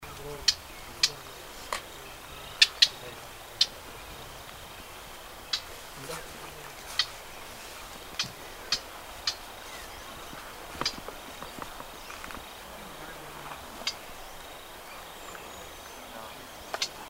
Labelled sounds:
Thick-billed Warbler (Arundinax aedon)
- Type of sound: call
- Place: Nameri Eco Camp Road, Potasali, Assam, India
- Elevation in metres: 90
- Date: 2012-11-27 12:30
- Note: Unseen bird calling from thick brushy habitat on sandy soil near the river. Originally thought to be a Rubythroat as one was singing here moments later from where this movement came from but caught by Hannu Jannes as not a typical call from that species